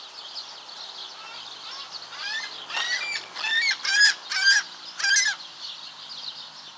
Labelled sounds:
Ring-billed Gull (Larus delawarensis)
- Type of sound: long call, song
- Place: Meschers-sur-Gironde, Charente-Maritime, Nouvelle-Aquitaine, France
- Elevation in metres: 10
- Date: 2018-02-03 13:00